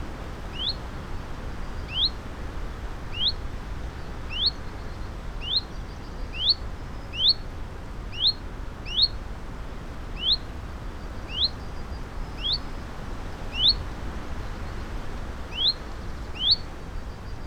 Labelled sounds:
Common Chiffchaff (Phylloscopus collybita)